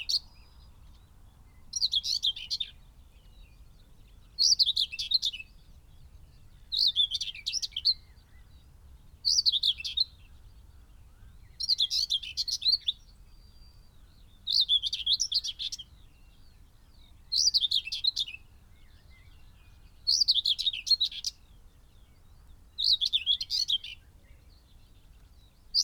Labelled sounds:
Common Whitethroat (Curruca communis)
- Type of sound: song